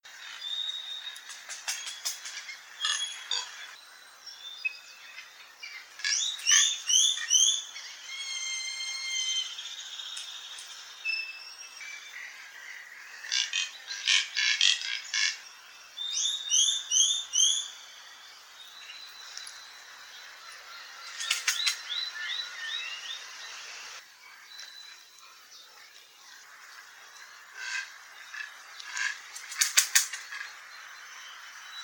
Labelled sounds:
Brown Pelican (Pelecanus occidentalis)
- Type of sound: wing flaps
- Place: Costa del Este, near Panama City, Panama
- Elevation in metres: 0
- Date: 2020-05-07 07:15
- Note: Wing flaps (0:00, 0:20, 0:28) from perching pelicans as I stood below